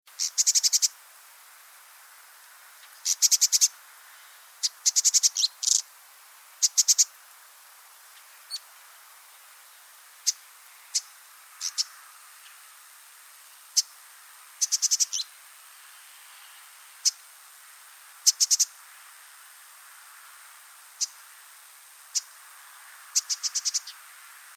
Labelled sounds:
Karoo Scrub Robin (Cercotrichas coryphoeus)
- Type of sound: call
- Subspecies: cinerea
- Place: Koeberg Nature Reserve, South Africa
- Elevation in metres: 20
- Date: 2010-05-28 9:02